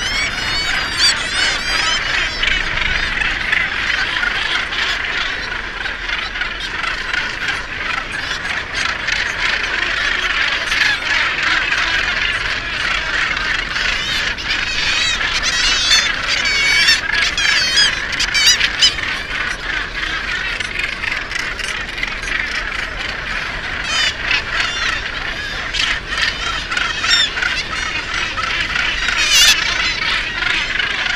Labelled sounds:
Northern Gannet (Morus bassanus)